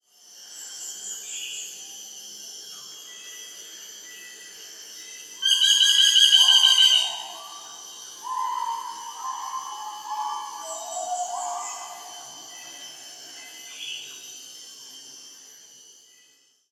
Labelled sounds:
Rufous Woodpecker (Micropternus brachyurus)
- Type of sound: song
- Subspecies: badius
- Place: Johor, Panti Forest Reserve, Bunker Trail, Malaysia
- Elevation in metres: 10
- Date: 2024-03-16 08:30